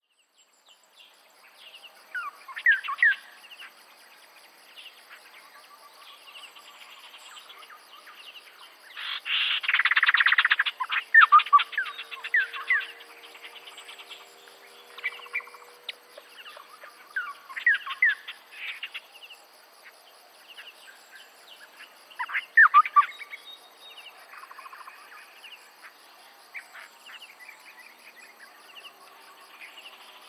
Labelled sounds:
Bold-striped Tit-Babbler (Mixornis bornensis)
- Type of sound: call, song
- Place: Sabah Tea Gardens, Ranau, Sabah, Malaysia
- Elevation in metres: 460
- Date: 2017-12-26 07:39